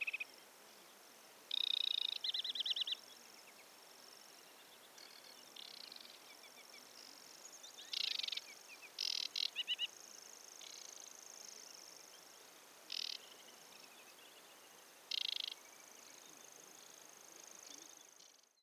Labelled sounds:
Aquatic Warbler (Acrocephalus paludicola)
- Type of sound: song